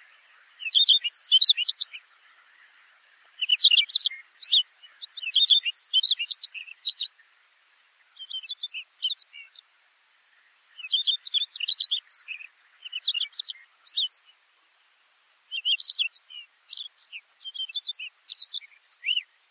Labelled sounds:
Chinese Rubythroat (Calliope tschebaiewi)
- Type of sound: song